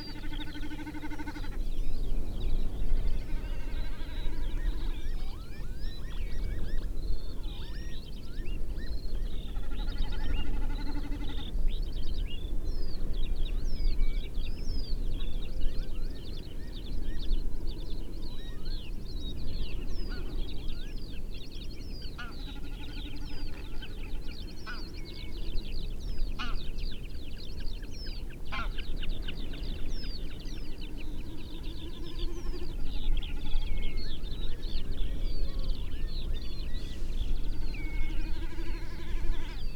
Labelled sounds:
Common Snipe (Gallinago gallinago)
- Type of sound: song